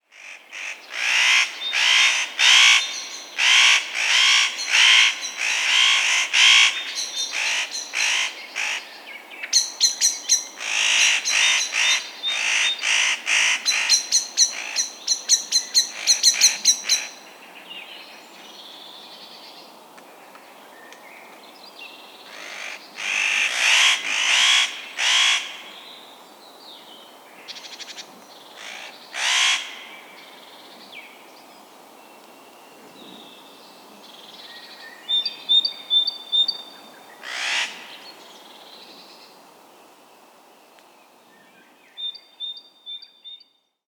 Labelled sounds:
Spotted Nutcracker (Nucifraga caryocatactes)
- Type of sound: alarm call
- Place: Sipoonkorpi, Sipoo, Uusimaa, Finland
- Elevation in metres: 40
- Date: 2021-06-01 06:45
- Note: Alarmed of an Ural Owl